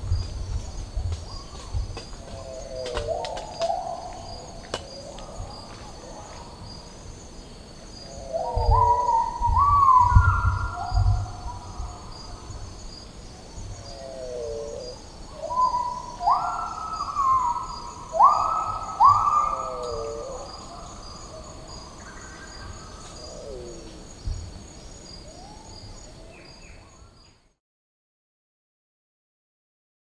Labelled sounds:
Bonaparte's Nightjar (Caprimulgus concretus)
- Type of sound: call